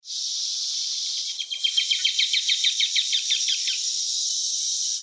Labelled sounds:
Amazon Kingfisher (Chloroceryle amazona)
- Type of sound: flight call
- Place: Tipishca Lodge, Madre de Dios, Peru
- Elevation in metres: 120
- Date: 2013-02-20 05:38